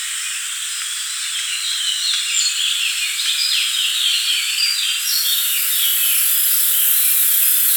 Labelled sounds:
Pemba Sunbird (Cinnyris pembae)
- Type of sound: song
- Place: Pemba North, Ngezi Forest edge, Tanzania
- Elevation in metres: 35
- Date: 2021-01-14 06:04